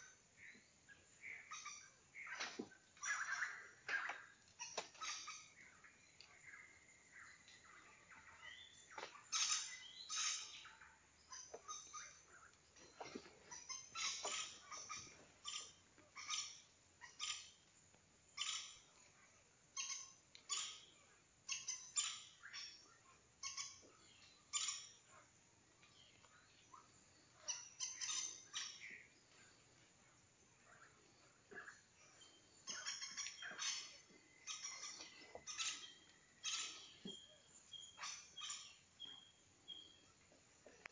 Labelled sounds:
Crimson-crested Woodpecker (Campephilus melanoleucos)
- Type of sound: subsong